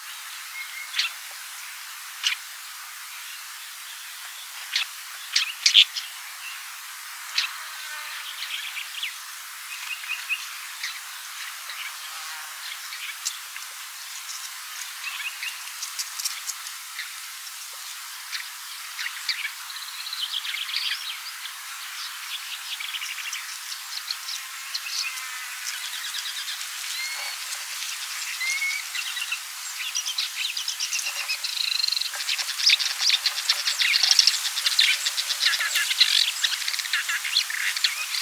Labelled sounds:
Woodchat Shrike (Lanius senator)
- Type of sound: call
- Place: Poussan, Hérault, Occitanie, France
- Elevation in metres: 50
- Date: 2017-05-25 17:00